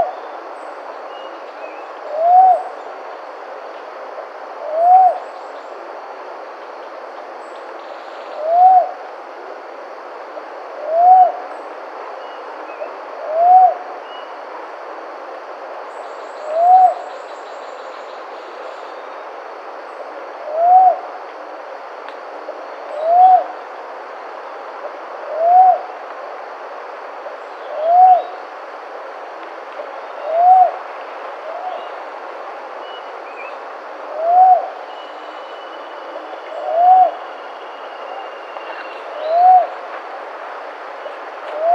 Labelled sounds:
Sultan's Cuckoo-Dove (Macropygia doreya)
- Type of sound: song